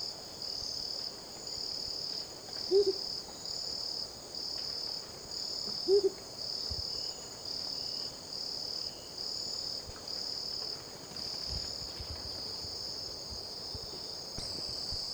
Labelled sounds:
Rufous Motmot (Baryphthengus martii)
- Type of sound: song